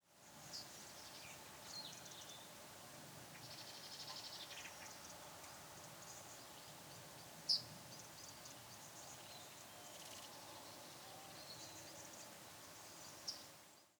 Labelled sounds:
Yellowhammer (Emberiza citrinella)
- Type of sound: call
- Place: Cordes-sur-Ciel, Tarn, Occitanie, France
- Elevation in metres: 280
- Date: 2021-11-13 07:10